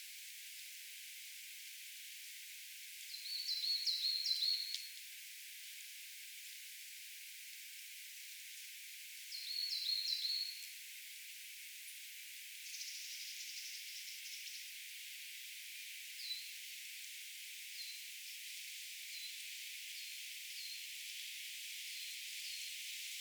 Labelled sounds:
Coal Tit (Periparus ater)
- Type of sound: call